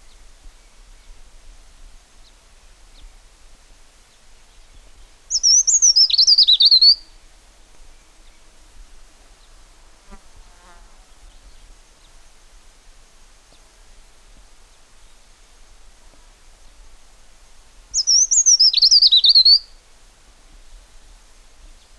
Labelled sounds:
Scaly-breasted Cupwing (Pnoepyga albiventer)
- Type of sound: song